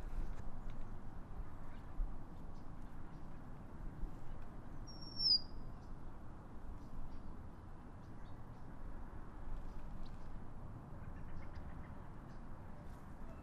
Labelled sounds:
Golden-crowned Sparrow (Zonotrichia atricapilla)
- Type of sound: individuals